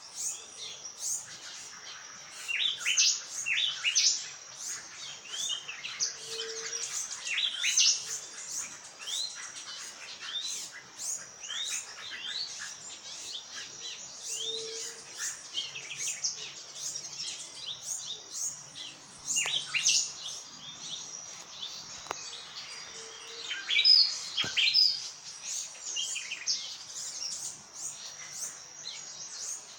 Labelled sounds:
Bay Wren (Cantorchilus nigricapillus)
- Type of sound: song